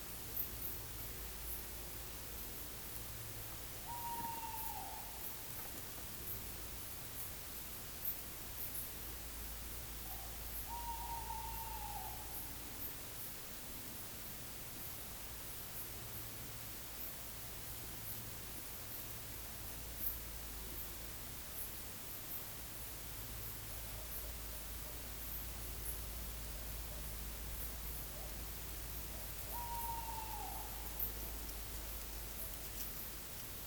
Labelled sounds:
Tawny Owl (Strix aluco)
- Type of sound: song